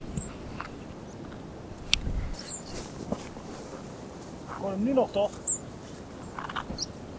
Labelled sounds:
Olive-backed Pipit (Anthus hodgsoni)
- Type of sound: flight call
- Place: Bloemendaal, Bloemendaal, North Holland, Netherlands
- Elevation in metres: 10
- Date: 2013-10-14 10:00